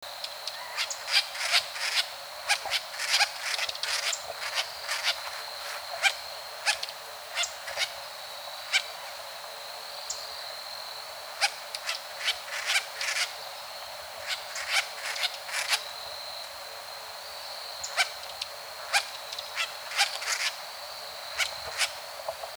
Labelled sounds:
Black-crowned Tityra (Tityra inquisitor)
- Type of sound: song
- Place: Carlos Chagas, Minas Gerais, Brazil
- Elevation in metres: 280
- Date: 2019-08-27 06:00